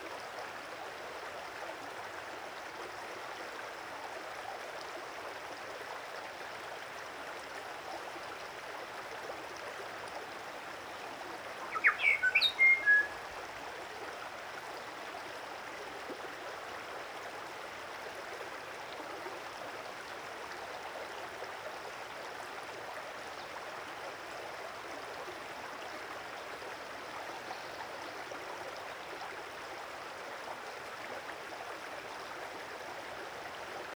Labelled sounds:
New Zealand Bellbird (Anthornis melanura)
- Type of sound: song